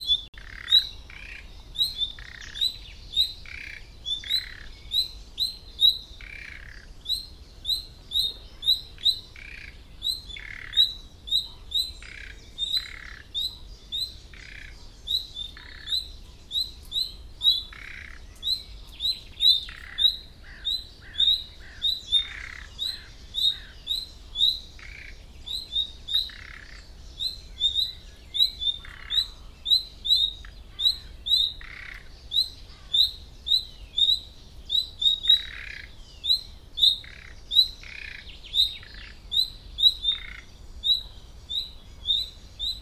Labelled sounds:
Common Nightingale (Luscinia megarhynchos)
- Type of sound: alarm call, call
- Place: Dahme-Heideseen (near Storkow (Mark)), Brandenburg, Germany
- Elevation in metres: 40
- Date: 2014-06-28 05:26